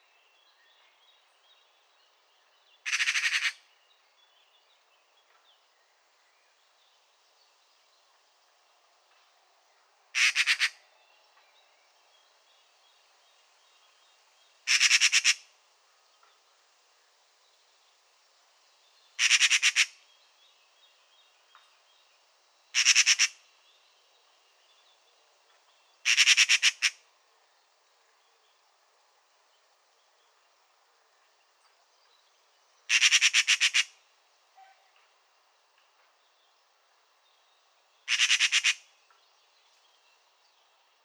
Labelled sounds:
Eurasian Magpie (Pica pica)
- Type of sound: call
- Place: Arrondissement de Bayonne (near Anglet), Pyrénées-Atlantiques, Nouvelle-Aquitaine, le Maharin, France
- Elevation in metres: 10
- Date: 2022-05-25 09:10